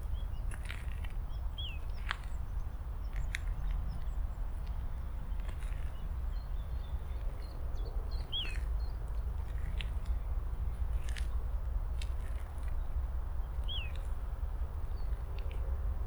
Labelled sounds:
Little Ringed Plover (Charadrius dubius)